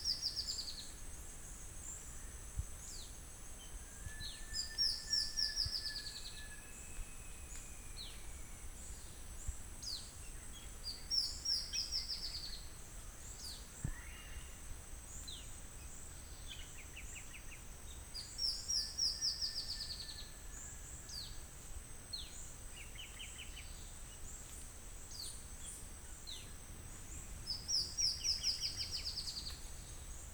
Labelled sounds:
Dot-winged Antwren (Microrhopias quixensis)
- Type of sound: song